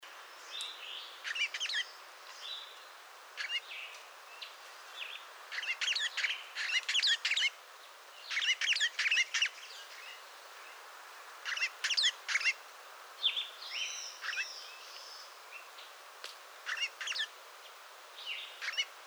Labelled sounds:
Hepatic Tanager (Piranga hepatica)
- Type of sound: call
- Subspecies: hepatica
- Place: Mesa de Arturo area, above Urique, Chihuahua, Mexico
- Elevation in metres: 1900
- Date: 2013-08-12 11:03
- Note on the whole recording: odd, somewhat excited interaction calls by an adult male, interacting with a one-year-old male